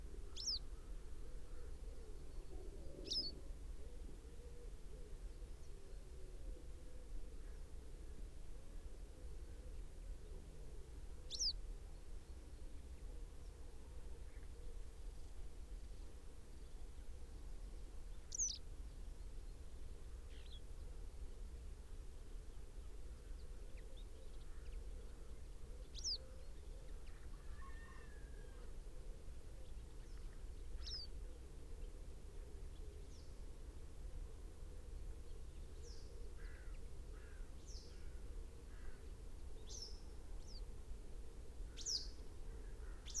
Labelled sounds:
Western Yellow Wagtail (Motacilla flava)
- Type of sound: call, flight call
- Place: Ryedale District (near West Heslerton), North Yorkshire, England, United Kingdom
- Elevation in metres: 160
- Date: 2017-08-02 06:44
- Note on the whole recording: Yellow wagtail calls ... not filtered ... parabolic ... background noise ... birds nested in a potato field ... upto two adults and three fledglings present